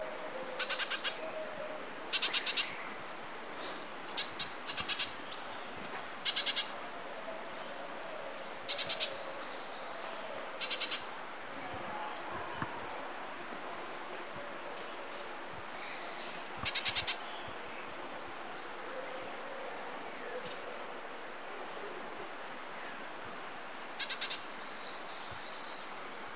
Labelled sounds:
Bridled Titmouse (Baeolophus wollweberi)
- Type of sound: call
- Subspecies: phillipsi
- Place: Cave Creek, Chiricahua Mountains, Cochise County, Arizona, United States
- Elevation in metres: 1600
- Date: 2013-05-03 7:00
- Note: Some intervals shortened